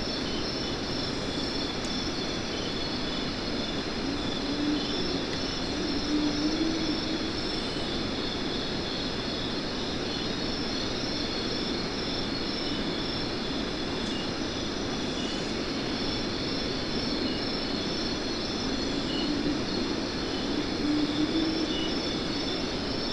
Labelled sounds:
Nocturnal Curassow (Nothocrax urumutum)
- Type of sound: song